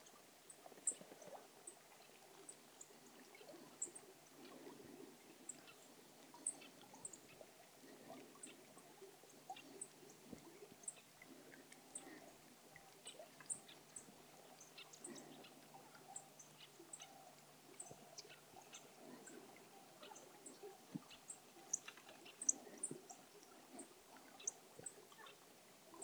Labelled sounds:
Little Bunting (Emberiza pusilla)
- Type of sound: call
- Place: Khurkh Bird Ringing Station, Binder, Khentii, Mongolia
- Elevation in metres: 1100
- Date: 2018-09-18 08:00